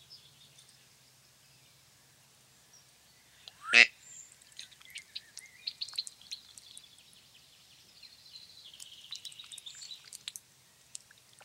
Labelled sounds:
Gadwall (Mareca strepera)
- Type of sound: call